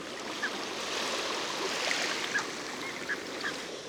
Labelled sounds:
Red Knot (Calidris canutus)
- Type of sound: call, flight call
- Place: Île-de-Sein, Finistère, Bretagne, France
- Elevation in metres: 0
- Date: 2020-09-02 08:00